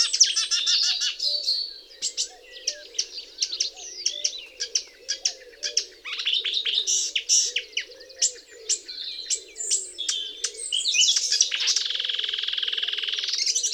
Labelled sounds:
Marsh Warbler (Acrocephalus palustris)
- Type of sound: song